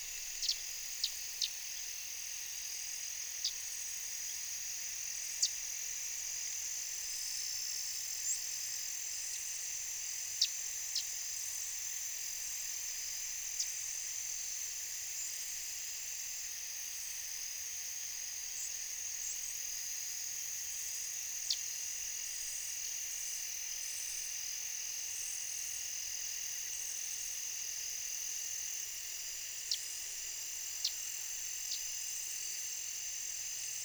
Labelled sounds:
Sedge Wren (Cistothorus stellaris)
- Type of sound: call
- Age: juvenile
- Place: Upper Moreland Township (near Bryn Athyn), Montgomery County, Pennsylvania, United States
- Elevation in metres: 80
- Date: 2012-10-03 18:41